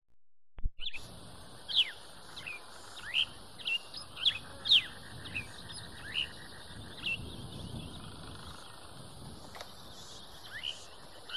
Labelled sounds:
Grey Vireo (Vireo vicinior)
- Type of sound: song
- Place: Blue Creek, Big Bend Naitonal Park, Brewster Co., Texasue, United States
- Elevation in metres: 1800
- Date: 2002-05-08 10:00